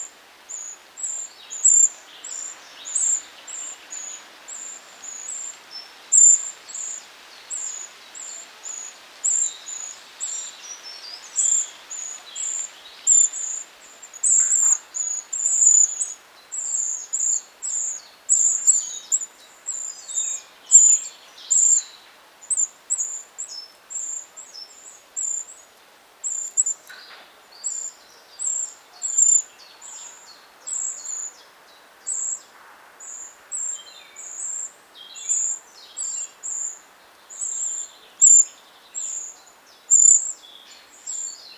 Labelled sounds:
Short-toed Treecreeper (Certhia brachydactyla)
- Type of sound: begging call